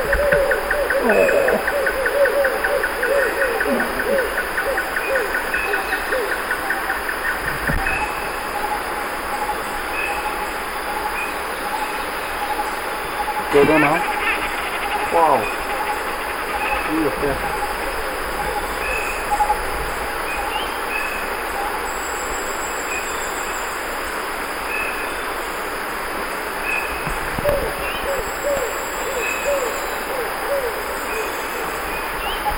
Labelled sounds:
White-crowned Hornbill (Berenicornis comatus)
- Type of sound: call